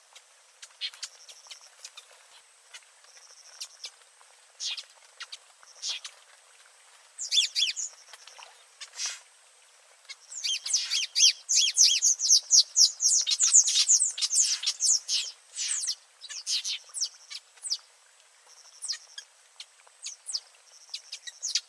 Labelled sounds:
Black-headed Weaver (Ploceus melanocephalus)